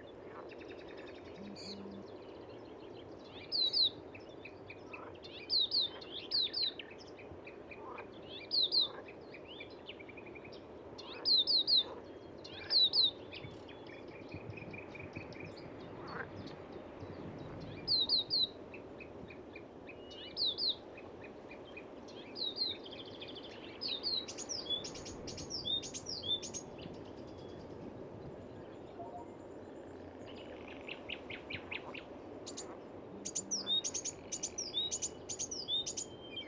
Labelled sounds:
Blyth's Reed Warbler (Acrocephalus dumetorum)
- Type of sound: song